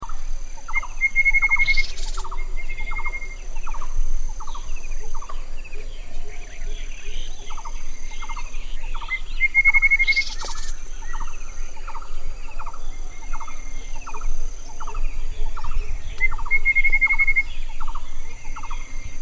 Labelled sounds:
Buff-chested Babbler (Cyanoderma ambiguum)
- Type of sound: call
- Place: Tea estate near Kaziranga National Park, India
- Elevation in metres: 100
- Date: 2011-04-11 07:00